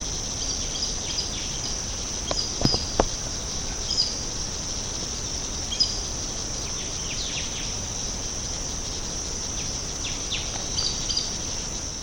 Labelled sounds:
Collared Aracari (Pteroglossus torquatus)
- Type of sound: flight call
- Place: Hacienda Guáquira, San Felipe, Yaracuy, Venezuela
- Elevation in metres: 130
- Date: 2015-09-29 17:30